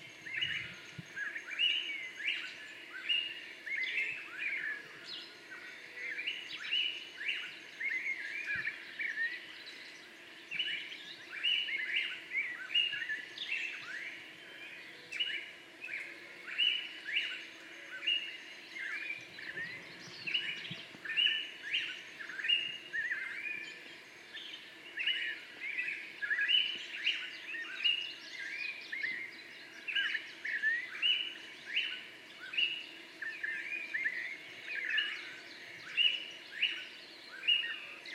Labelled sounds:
Rufous-backed Thrush (Turdus rufopalliatus)
- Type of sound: song